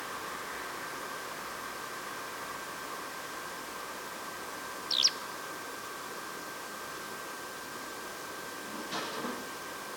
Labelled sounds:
Eurasian Skylark (Alauda arvensis)
- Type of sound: nocturnal flight call
- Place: Premià de Mar, Spain
- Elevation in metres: 0
- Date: 2021-03-03 00:30